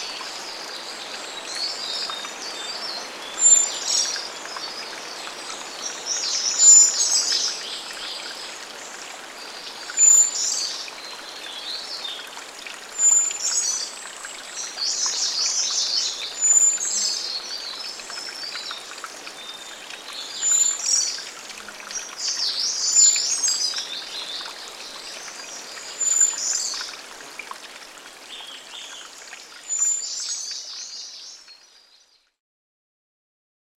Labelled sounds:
Rufous-bellied Niltava (Niltava sundara)
- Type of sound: song